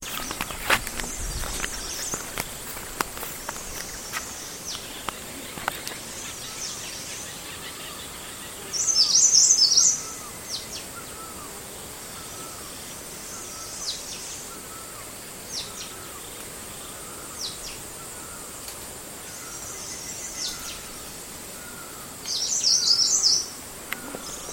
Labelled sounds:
Davison's Leaf Warbler (Phylloscopus intensior)
- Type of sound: song
- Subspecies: muleyitensis
- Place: Mae Wong Chong Yen campsite, Thailand
- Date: 2014-03-29 16:30